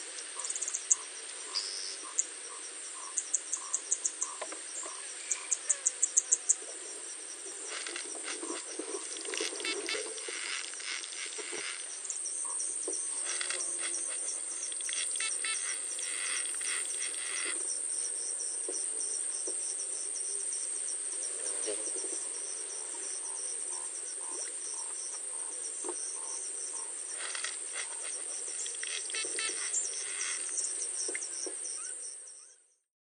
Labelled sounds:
White-winged Widowbird (Euplectes albonotatus)
- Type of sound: song